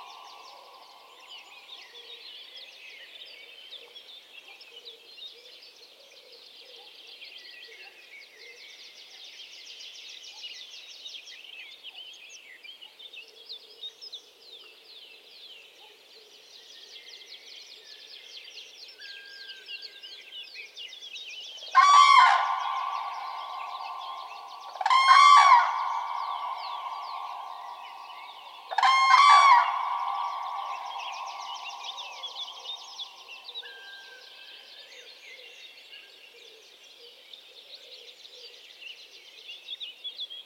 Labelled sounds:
Common Crane (Grus grus)
- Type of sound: song